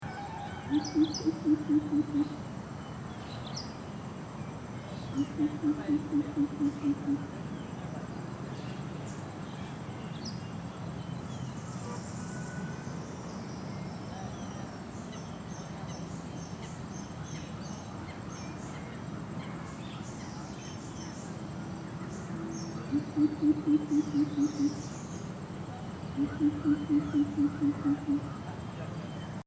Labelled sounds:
Greater Coucal (Centropus sinensis)
- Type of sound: song
- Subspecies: parroti
- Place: Pune, Pune, Maharashtra, India
- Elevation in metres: 600
- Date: 2014-09-16 09:07